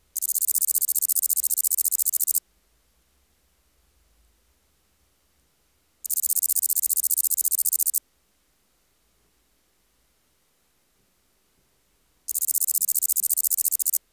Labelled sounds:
Croatian Meadow Bush-cricket (Bicolorana kraussi)
- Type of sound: calling song
- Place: Trieste, Rupinpiccolo W, loc4, Italy
- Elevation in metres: 290
- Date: 1995-07-09